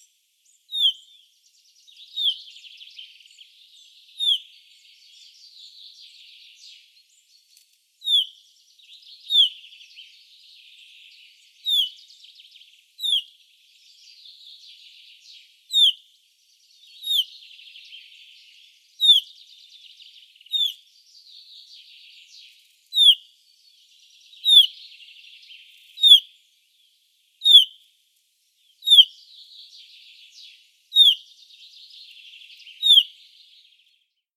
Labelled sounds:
Common Chaffinch (Fringilla coelebs)
- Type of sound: call